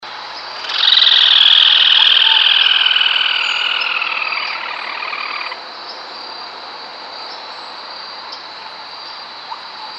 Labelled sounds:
Rusty-flanked Crake (Laterallus levraudi)
- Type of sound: song
- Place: Parque Nacional Yacambú, Lara, Venezuela
- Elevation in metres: 1450
- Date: 2006-08-05 08:30